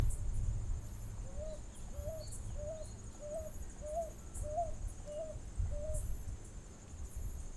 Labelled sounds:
Picui Ground Dove (Columbina picui)
- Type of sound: song
- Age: adult
- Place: Piedras Blancas, La Paz Department, Entre Ríos, Entre Rios, Argentina
- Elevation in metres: 20
- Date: 2022-02-23 13:00